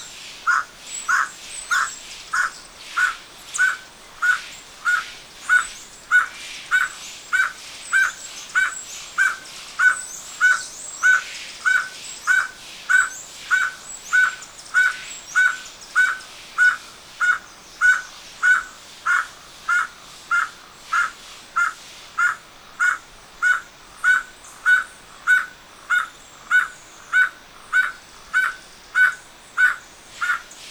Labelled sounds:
Crimson-rumped Toucanet (Aulacorhynchus haematopygus)
- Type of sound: song